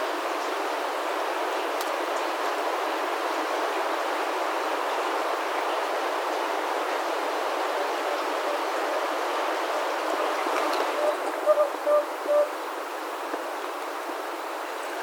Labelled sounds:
Whiskered Screech Owl (Megascops trichopsis)